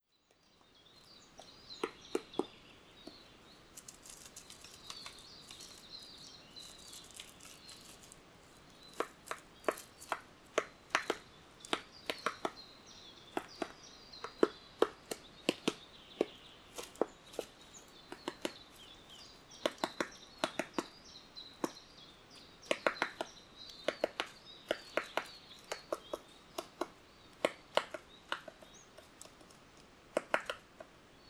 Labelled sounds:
Eurasian Three-toed Woodpecker (Picoides tridactylus)
- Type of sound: pecking
- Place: Överrödå, Umeå, Västerbottens län, Sweden
- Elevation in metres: 280
- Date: 2021-06-08 10:00
- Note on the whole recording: TTW pecking on decaying Norway spruce stem